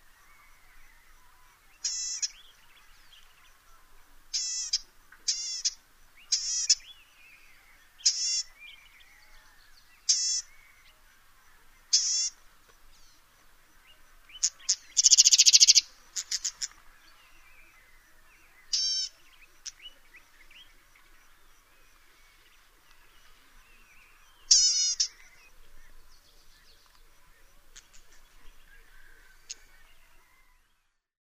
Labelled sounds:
Rock-loving Cisticola (Cisticola emini)
- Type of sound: call